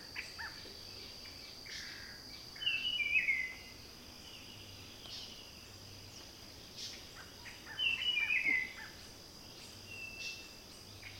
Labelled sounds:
White-breasted Wood Wren (Henicorhina leucosticta)
- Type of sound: song